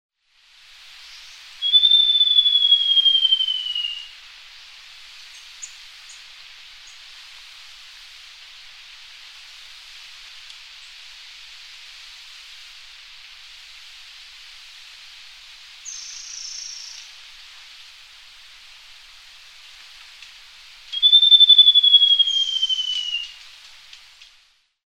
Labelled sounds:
Slaty-crowned Antpitta (Grallaricula nana)
- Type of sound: song
- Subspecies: nana
- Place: Guaramacal NP, Trujillo, Venezuela
- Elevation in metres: 1600
- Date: 1992-10-11
- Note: ID certainty 100%. (Archiv. tape 3 side A track 14 seq. A)